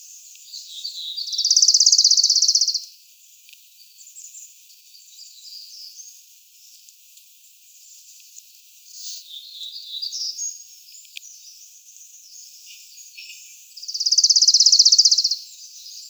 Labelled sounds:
Orange-crowned Warbler (Leiothlypis celata)
- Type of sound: song
- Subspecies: lutescens
- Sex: male
- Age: adult
- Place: Myrtle Point, Coos County, Oregon, United States
- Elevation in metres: 30
- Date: 2021-04-21 11:58